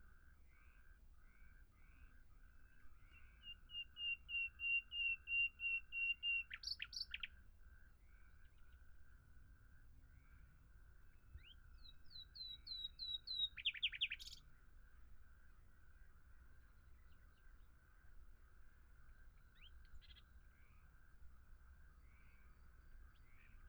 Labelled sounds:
Common Nightingale (Luscinia megarhynchos)
- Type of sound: song